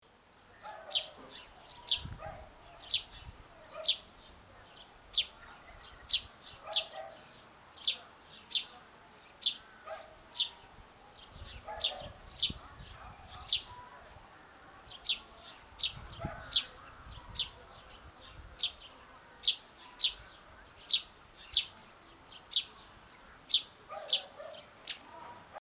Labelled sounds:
Eurasian Tree Sparrow (Passer montanus)
- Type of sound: call
- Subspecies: montanus
- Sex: male
- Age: adult
- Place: Toky, Pidvolochys'kyi district, Ternopil's'ka oblast, Ukraine
- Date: 2021-03-25 11:50